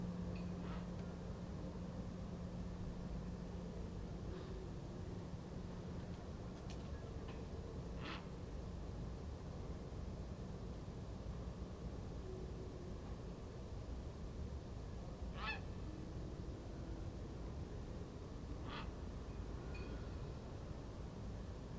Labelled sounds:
Grey Heron (Ardea cinerea)
- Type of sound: nocturnal flight call
- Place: Arrondissement de Caen (near Feuguerolles-Bully), Calvados, Normandie, France
- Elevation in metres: 60
- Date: 2021-09-16 21:00